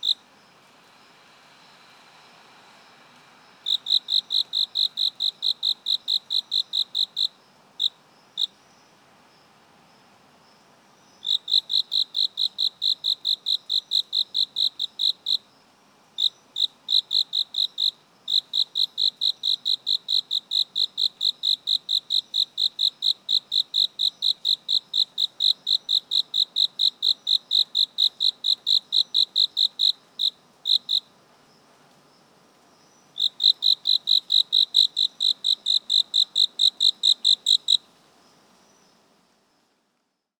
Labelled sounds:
Japanese burrowing cricket (Velarifictorus micado)
- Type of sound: calling song